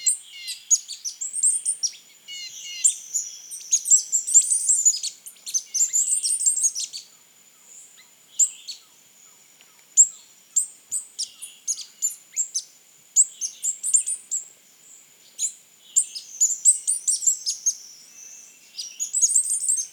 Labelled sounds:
Opal-rumped Tanager (Tangara velia)